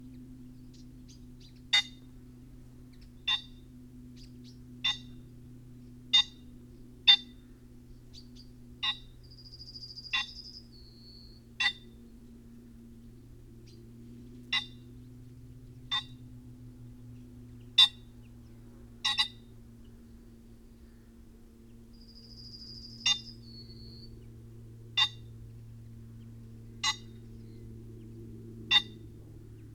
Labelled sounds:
Common Pheasant (Phasianus colchicus)
- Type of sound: call
- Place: Ryedale District (near Helperthorpe), North Yorkshire, England, United Kingdom
- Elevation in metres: 80
- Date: 2015-08-12 08:26
- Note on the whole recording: Pheasant calls ... not filtered ... parabolic ... background noise